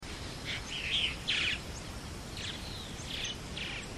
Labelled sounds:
Grey-breasted Martin (Progne chalybea)
- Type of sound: call
- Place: Banhado do Maçarico, Rio Grande, Rio Grande do Sul, Brazil
- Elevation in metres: 9
- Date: 2011-10-23 18:00